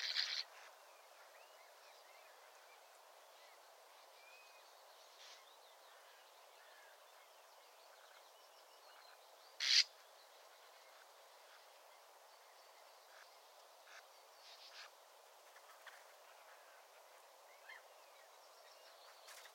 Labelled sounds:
Sand Martin (Riparia riparia)